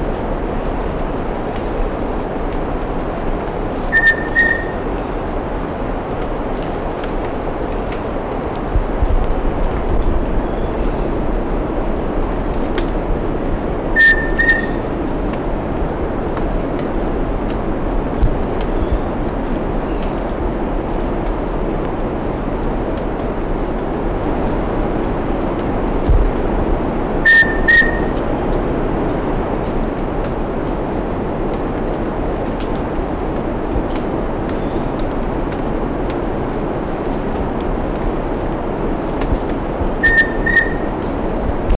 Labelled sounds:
Rufous-breasted Antthrush (Formicarius rufipectus)
- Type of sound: song